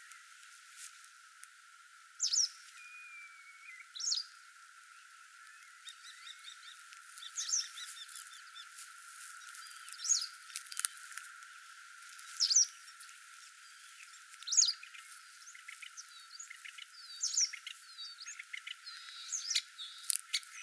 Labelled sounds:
Common Starling (Sturnus vulgaris)